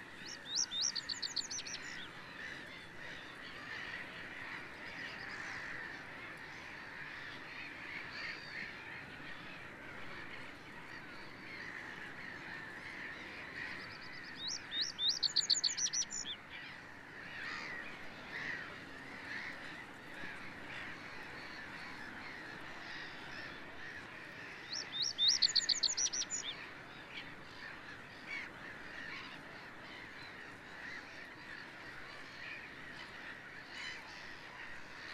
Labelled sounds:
Common Reed Bunting (Emberiza schoeniclus)
- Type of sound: song